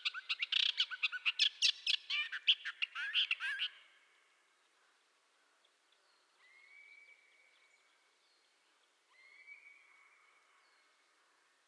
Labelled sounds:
Thick-billed Warbler (Arundinax aedon)
- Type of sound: song